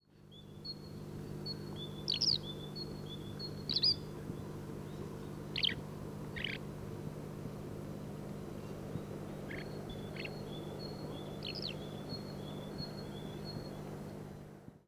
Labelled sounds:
Eurasian Skylark (Alauda arvensis)
- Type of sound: call, flight call
- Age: adult
- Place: Landsort, Nynäshamn Municipality, Stockholms län, Sweden
- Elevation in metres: 10
- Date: 2023-03-19 11:30
- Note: Calls from actively migrating diurnal bird